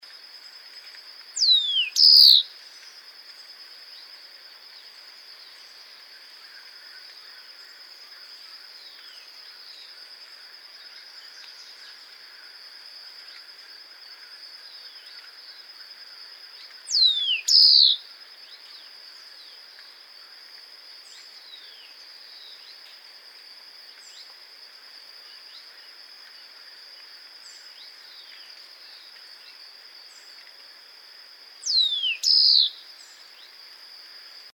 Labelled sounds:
Rufous-collared Sparrow (Zonotrichia capensis)
- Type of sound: song
- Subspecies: costaricensis
- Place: SFF Otun-Quimbaya, Pereira, Risaralda, C Andes, Colombia
- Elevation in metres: 1875
- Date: 2012-04-25 15:36
- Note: In grounds of lodge